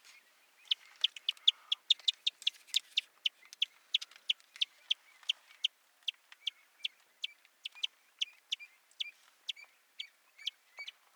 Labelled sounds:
Pied Avocet (Recurvirostra avosetta)
- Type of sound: call